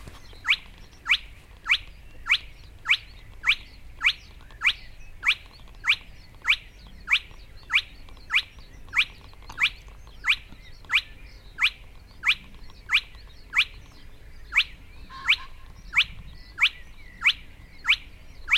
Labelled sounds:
Spotted Crake (Porzana porzana)
- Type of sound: song
- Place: Gosen-Neu Zittau, Berlin, Germany
- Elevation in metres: 30
- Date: 2018-05-01 04:52